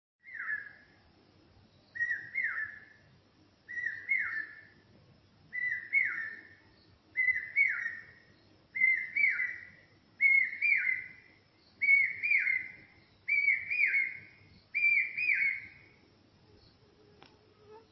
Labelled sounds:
Common Hawk-Cuckoo (Hierococcyx varius)
- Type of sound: call
- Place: New Barrackpore, North 24 Parganas, West Bengal, India
- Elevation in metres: 24
- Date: 2018-03-01 04:07